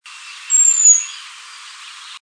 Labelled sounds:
Western Spindalis (Spindalis zena)
- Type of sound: call
- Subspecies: pretrei
- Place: Cayo Coco, Ciego de Avila, Cuba
- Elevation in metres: 5
- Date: 2011-04-10 08:00